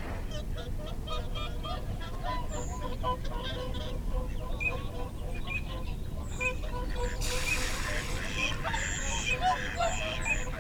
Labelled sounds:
Whooper Swan (Cygnus cygnus)